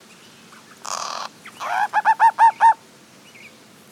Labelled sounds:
Zebra Dove (Geopelia striata)
- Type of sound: call
- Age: adult
- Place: Flic en Flac, Rivière Noire District, Mauritius
- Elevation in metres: 10
- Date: 2016-10-09 12:00
- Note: call, very close, bird on mic